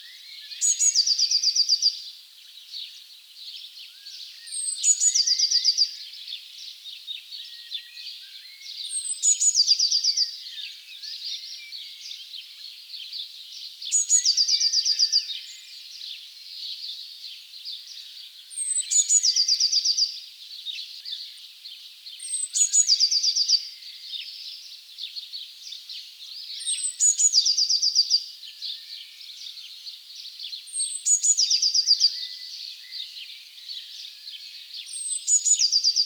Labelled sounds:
Eurasian Blue Tit (Cyanistes caeruleus)
- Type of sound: song